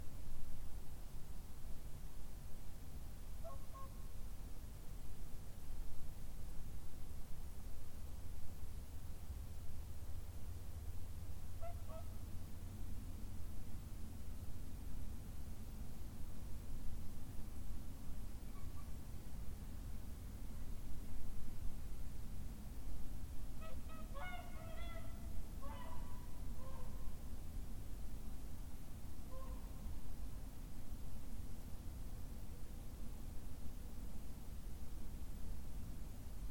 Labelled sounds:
Whooper Swan (Cygnus cygnus)
- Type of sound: nocturnal flight call
- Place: Kinnaird Castle, near Brechin, United Kingdom
- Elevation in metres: 20
- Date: 2020-09-23 04:30